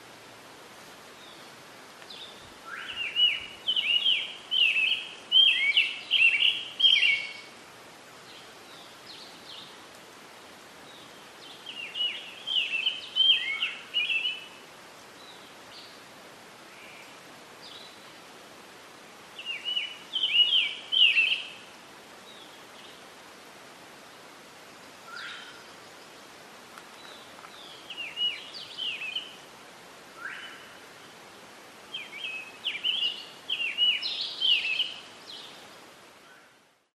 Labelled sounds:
Plumbeous-backed Thrush (Turdus reevei)
- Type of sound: song